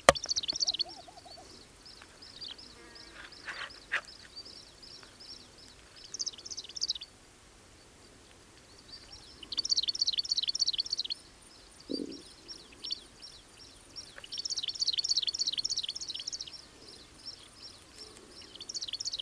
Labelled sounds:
Rufous-fronted Prinia (Prinia buchanani)
- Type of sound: song